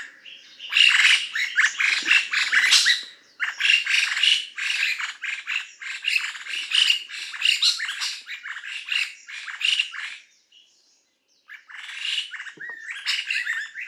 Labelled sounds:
Greater Necklaced Laughingthrush (Pterorhinus pectoralis)
- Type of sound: call